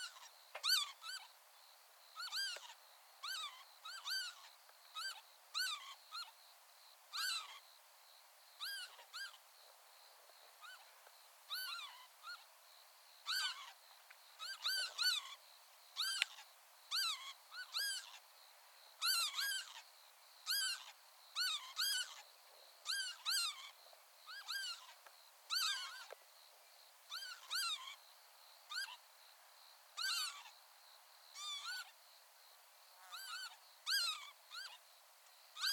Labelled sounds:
Northern Lapwing (Vanellus vanellus)